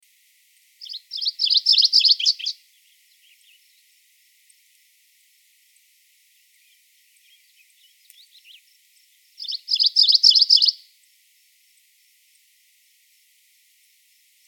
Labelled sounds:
MacGillivray's Warbler (Geothlypis tolmiei)
- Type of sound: song
- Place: Dolores Co., Colorado, United States
- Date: 2007-05-30 10:20